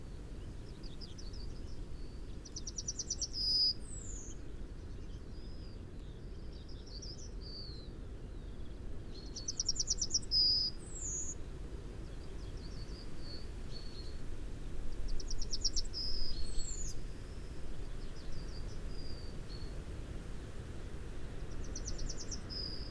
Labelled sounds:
Yellowhammer (Emberiza citrinella)
- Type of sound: song
- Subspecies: citrinella
- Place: Ryedale District (near Helperthorpe), North Yorkshire, England, United Kingdom
- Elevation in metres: 90
- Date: 2021-02-24 07:49